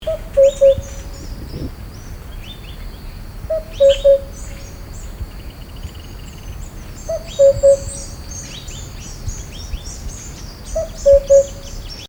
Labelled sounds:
Sunda Cuckoo (Cuculus lepidus)
- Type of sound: call
- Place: Mt Slamat, Java, Indonesia
- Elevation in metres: 850
- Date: 1995-06-28 12:00